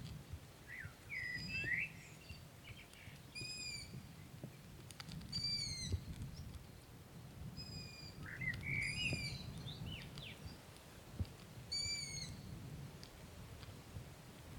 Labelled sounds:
Long-eared Owl (Asio otus)
- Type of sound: begging call